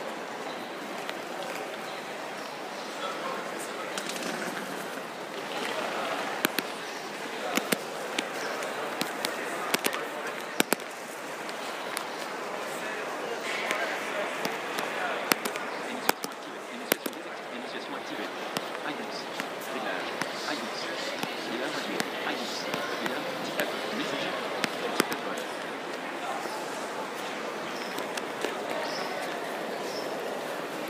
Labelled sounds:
House Sparrow (Passer domesticus)
- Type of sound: call